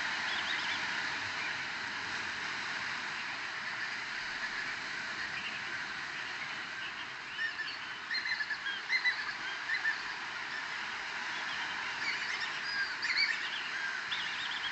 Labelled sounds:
Barolo Shearwater (Puffinus baroli)